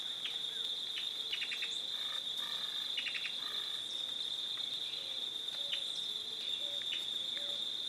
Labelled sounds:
Rusty-fronted Tody-Flycatcher (Poecilotriccus latirostris)
- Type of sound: call
- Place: Caturaí-Goiás Rio dos peixes, Brazil
- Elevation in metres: 700
- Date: 2023-05-07 9:49
- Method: in the hand